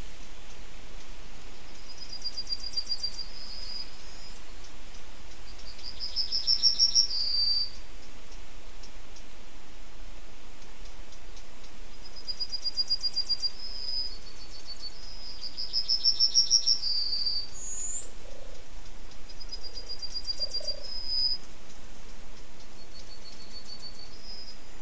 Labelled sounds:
Yellowhammer (Emberiza citrinella)
- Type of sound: song